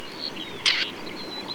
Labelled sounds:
Red-backed Shrike (Lanius collurio)
- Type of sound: call
- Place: Yekpyndy, Kazakhstan
- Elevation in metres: 352
- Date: 2011-05-25 17:49
- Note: L collurioXphoenicuroides hybrid